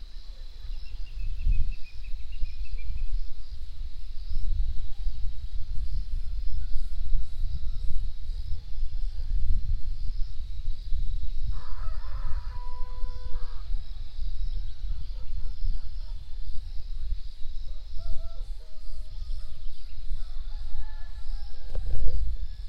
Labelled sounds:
Strong-billed Woodcreeper (Xiphocolaptes promeropirhynchus)
- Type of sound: song